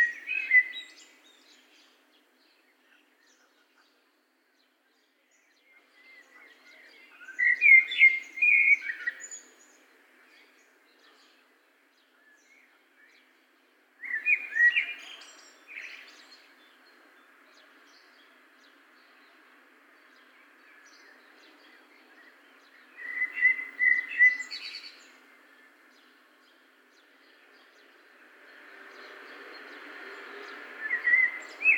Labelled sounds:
Common Blackbird (Turdus merula)